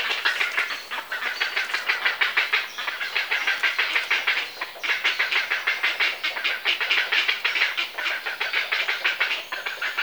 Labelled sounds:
Grey Heron (Ardea cinerea)